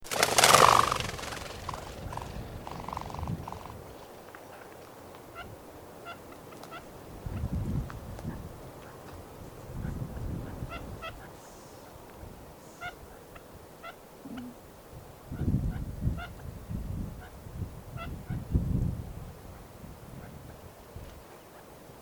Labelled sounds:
Gambel's Quail (Callipepla gambelii)
- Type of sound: call
- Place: Bahía de Kino, Sonora, Mexico
- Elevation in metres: 0
- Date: 2014-01-21 17:30
- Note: A bird erupting into flight